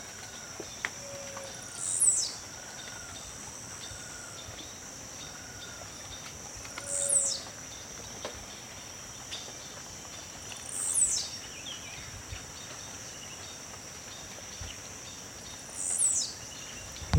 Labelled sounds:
Blue-black Grassquit (Volatinia jacarina)
- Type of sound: song
- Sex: male
- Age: adult
- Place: Kourou, Arrondissement de Cayenne, French Guiana
- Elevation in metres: 10
- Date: 2022-11-12